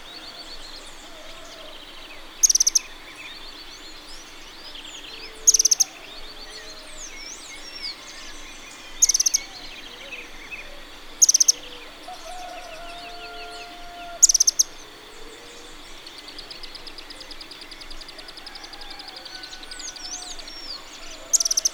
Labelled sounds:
White-crested Tyrannulet (Serpophaga subcristata)
- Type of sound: canto